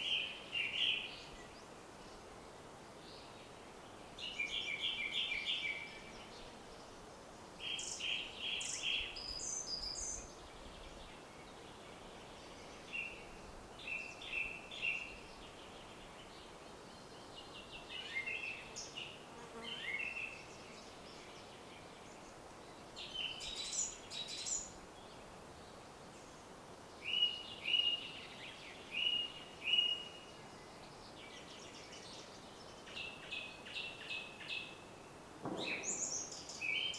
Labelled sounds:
Song Thrush (Turdus philomelos)
- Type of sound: song